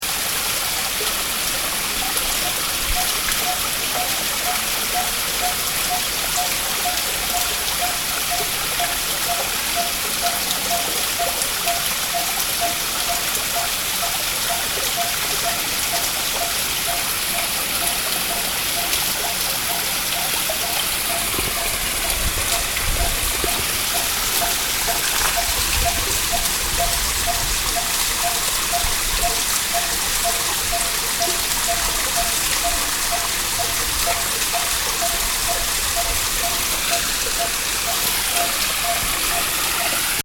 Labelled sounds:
Coppersmith Barbet (Psilopogon haemacephalus)
- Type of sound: call
- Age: adult
- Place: Air Terjun Singsing Waterfall, Tigawasa, Banjar, Kabupaten Buleleng, Bali, Indonesia
- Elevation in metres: 60
- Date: 2002-07-14 14:00
- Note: Recorded during the afternoon in fine weather. This is a patch of forest along a watercourse and around the waterfall about 20 minutes walk south of the main north coast road in northern Bali. At least four birds were present, just sitting in a tree above the falls which can be heard on the recording. Recorded with Sony Minidisc recorder MZ-R700. Audio transferred to computer via an iMic and recorded in aiff format; normalized; later reprocessed to mp3